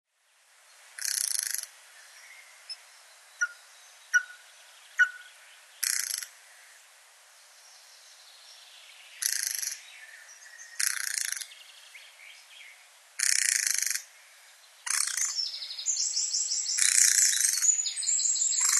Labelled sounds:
Mistle Thrush (Turdus viscivorus)
- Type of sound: alarm call
- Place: Kose vald, Harjumaa, Estonia
- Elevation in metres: 80
- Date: 2018-06-10 06:48